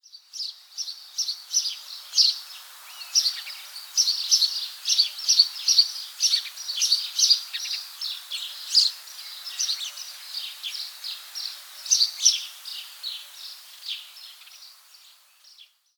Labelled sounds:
Italian Sparrow (Passer italiae)
- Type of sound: call
- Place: Martina Franca, Taranto, Puglia, Italy
- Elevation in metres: 320
- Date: 2016-05-18 06:30